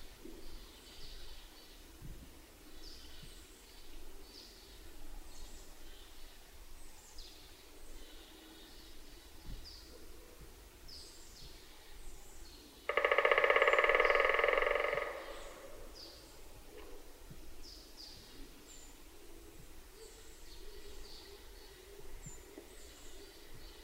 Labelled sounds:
Grey-headed Woodpecker (Picus canus)
- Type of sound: drumming